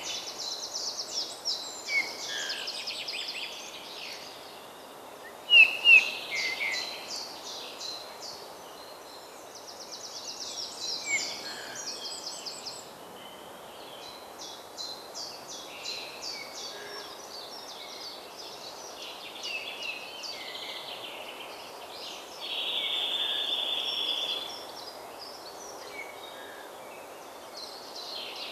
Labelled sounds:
Eurasian Bullfinch (Pyrrhula pyrrhula)